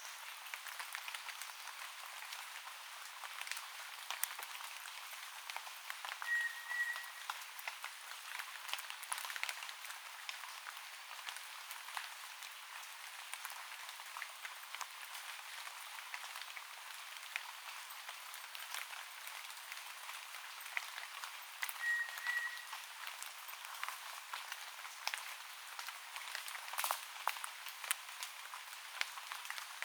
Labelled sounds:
Rufous-breasted Antthrush (Formicarius rufipectus)
- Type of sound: song